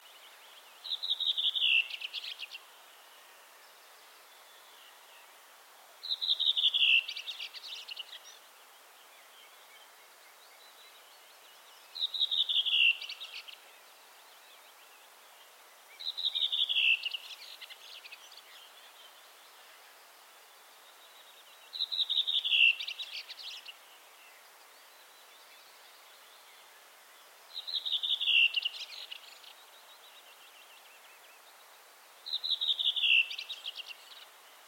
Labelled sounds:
Redwing (Turdus iliacus)
- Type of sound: song
- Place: Straumsbukta SNI, Norway
- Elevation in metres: 10
- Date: 2016-06-06 01:30
- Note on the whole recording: Zoom H5 2x Behringer mic w/48V Phantom powered placed on dustbin ab. 20 cm apart over night. Filtered the lowest 250 Hz, very little noise due to low amplification